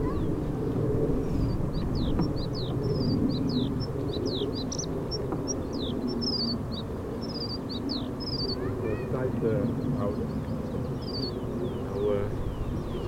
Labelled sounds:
European Stonechat (Saxicola rubicola)
- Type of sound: song
- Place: Leusden, Leusden, Utrecht, Netherlands
- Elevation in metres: 10
- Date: 2019-04-07 14:44
- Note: There was a male saxicola rubicola singing several different songs XC465774, XC465777 and XC465778, but this one? Also call of Anthus pratensis